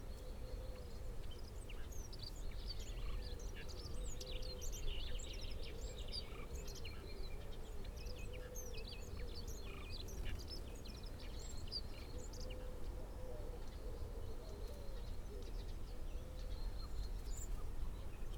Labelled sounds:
Dunnock (Prunella modularis)
- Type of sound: song
- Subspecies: modularis
- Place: Ryedale District (near Helperthorpe), North Yorkshire, England, United Kingdom
- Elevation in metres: 06
- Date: 2019-03-09 07:08
- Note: Dunnock song ... not filtered ... lavalier mics clipped to hedge ... background noise ... very quiet trillings